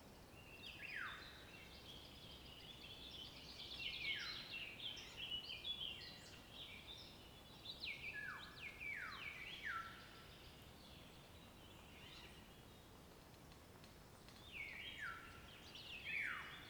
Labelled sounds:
Eurasian Golden Oriole (Oriolus oriolus)